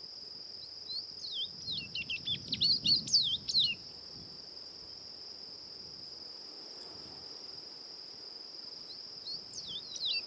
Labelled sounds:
Tropeiro Seedeater (Sporophila beltoni)